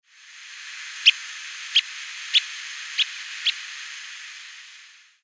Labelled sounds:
Two-banded Plover (Charadrius falklandicus)
- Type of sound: call
- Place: Rio Grande, Tierra del Fuego, Argentina
- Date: 2000-11-20